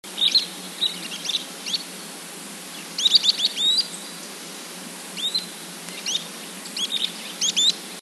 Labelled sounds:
Rock Earthcreeper (Ochetorhynchus andaecola)
- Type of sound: call
- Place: La Paz: La Paz City, Bolivia
- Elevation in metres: 3900
- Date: 1984-01-14
- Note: 10 km east of the city. Ref: NK 1983-84 XVIIA 5-15